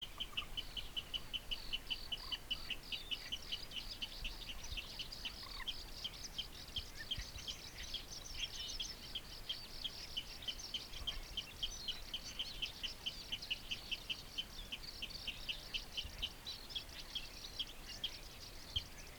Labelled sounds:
Water Rail (Rallus aquaticus)
- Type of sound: call
- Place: Madinatal Umran, Al-Ahsa, Eastern Province, Saudi Arabia
- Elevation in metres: 110
- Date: 2021-04-23 07:00